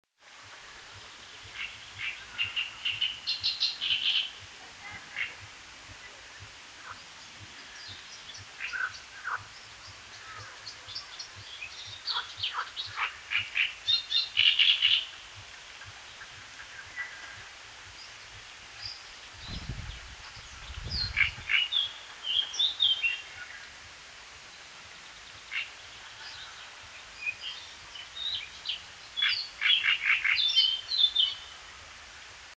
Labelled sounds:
Great Reed Warbler (Acrocephalus arundinaceus)
- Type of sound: song
- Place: Toruń, Toruń, kujawsko-pomorskie, Poland
- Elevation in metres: 30
- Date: 2015-05-23 15:30